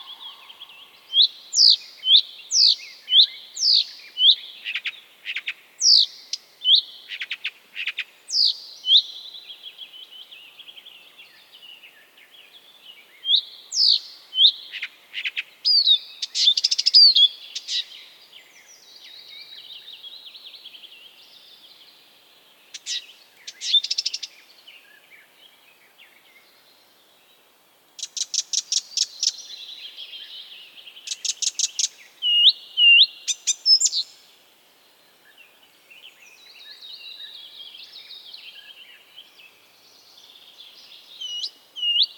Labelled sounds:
Blyth's Reed Warbler (Acrocephalus dumetorum)
- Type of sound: song